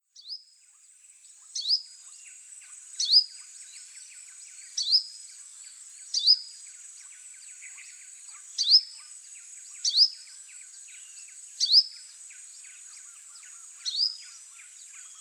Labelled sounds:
Brown-throated Sunbird (Anthreptes malacensis)
- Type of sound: call
- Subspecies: malacensis
- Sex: female
- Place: Kuala Selangor, Selangor, Malaysia
- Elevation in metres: 0
- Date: 1988-02-16 17:00